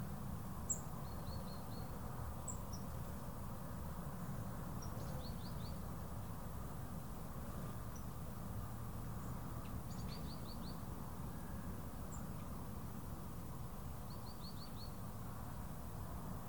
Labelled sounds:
Eurasian Blue Tit (Cyanistes caeruleus)
- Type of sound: call, flight call, song
- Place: Amersfoort, Graaf Janlaan, Utrecht, Netherlands
- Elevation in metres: 10
- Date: 2018-11-05 07:30
- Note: fringilla flight call, Cyanistes caeruleus fouraging at sunflower seeds